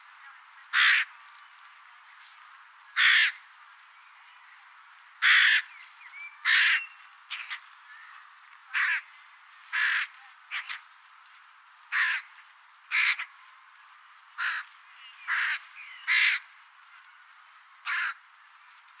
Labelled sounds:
Carrion Crow (Corvus corone)
- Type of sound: begging call
- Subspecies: corone
- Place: Jardin des Plantes, Paris, Île-de-France, France
- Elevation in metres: 40
- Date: 2019-04-11 19:00
- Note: Adult bird performing a classic fledgling begging routine (begging calls, wing flapping, open bill) to another adult and actually getting beak fed. Both birds were amongst a foraging roost in a public park. Distance: <5m Equipment : Sennheiser ME66/K6, Rycote Windjammer, Tascam DR-05